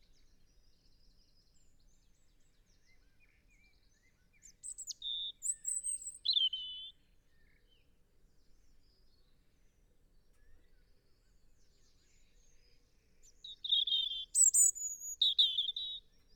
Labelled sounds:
European Robin (Erithacus rubecula)
- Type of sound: song